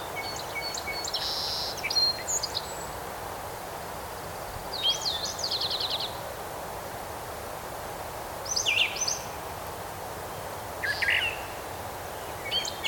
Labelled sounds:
Brown Thrasher (Toxostoma rufum)
- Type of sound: song